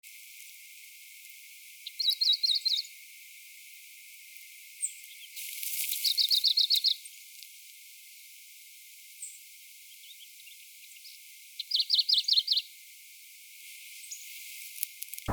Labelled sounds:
Sulphur-bellied Warbler (Phylloscopus griseolus)
- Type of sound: song
- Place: Zhabagly, Tulkibas, South Kazakhstan, Kazakhstan
- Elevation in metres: 1900
- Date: 2014-05-14 06:00